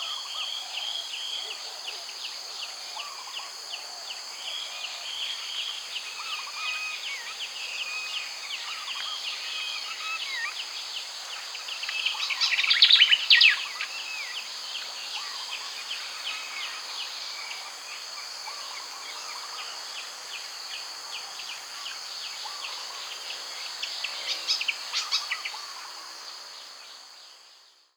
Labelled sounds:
Malaysian Pied Fantail (Rhipidura javanica)